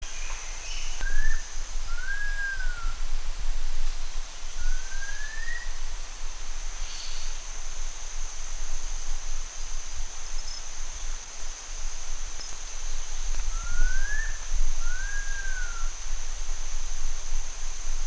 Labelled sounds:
Barred Puffbird (Nystalus radiatus)
- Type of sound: song
- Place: Mindo, Pichincha, Ecuador
- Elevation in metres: 1500
- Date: 1990-06-17 12:00
- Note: Probably two birds, but not seen